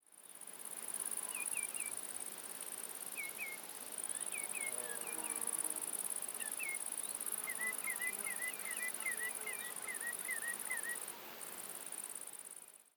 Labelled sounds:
Common Greenshank (Tringa nebularia)
- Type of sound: flight call, song
- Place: Gmina Michałowo (near Maruszka), Powiat hajnowski, Podlaskie, Poland
- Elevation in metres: 140
- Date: 2021-07-20 13:00